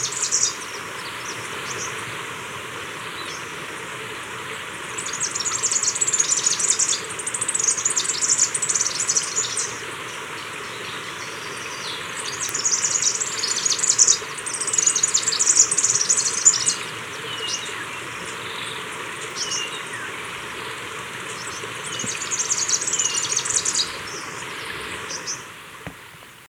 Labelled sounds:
Citrine Warbler (Myiothlypis luteoviridis)
- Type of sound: duet